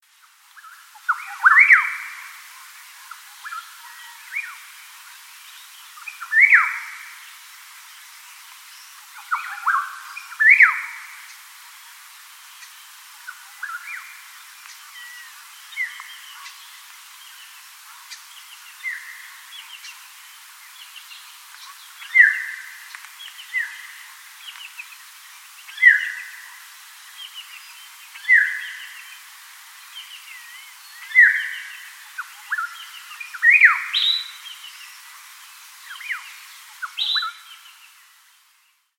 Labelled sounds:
Black-headed Oriole (Oriolus larvatus)
- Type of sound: call, song
- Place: Port Alfred, Eastern Cape, South Africa
- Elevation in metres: 0
- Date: 2016-08-27 06:51
- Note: Two birds calling to each other from opposite sides of a stream